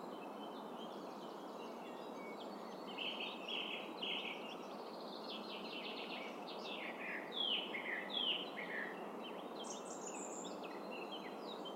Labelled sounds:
Song Thrush (Turdus philomelos)
- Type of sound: song